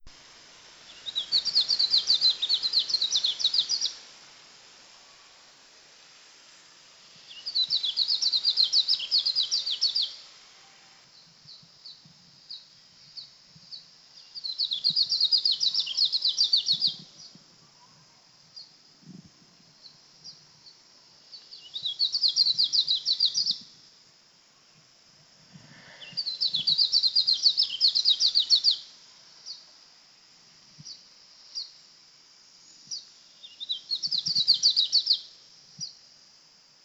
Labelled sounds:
Everett's White-eye (Zosterops everetti)
- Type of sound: song
- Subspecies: boholensis
- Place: Lake Danao, Leyte, Eastern Visayas, Philippines
- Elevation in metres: 700
- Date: 2012-06-15 06:00